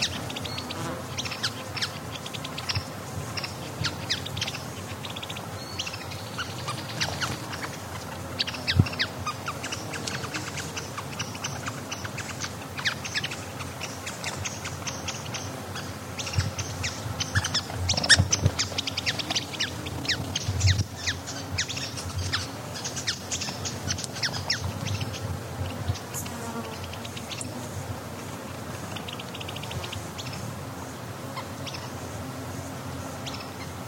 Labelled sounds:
White-throated Tyrannulet (Mecocerculus leucophrys)
- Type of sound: call